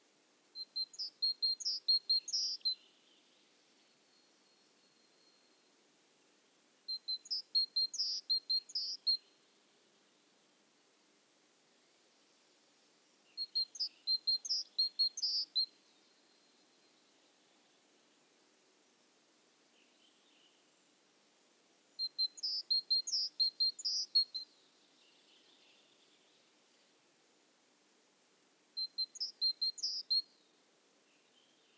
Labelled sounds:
Great Tit (Parus major)
- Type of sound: song
- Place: Jungfruberget, Falun, Sweden
- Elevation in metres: 180
- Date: 1981-06-01 06:00
- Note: Song from a bird high up in a pine in the forest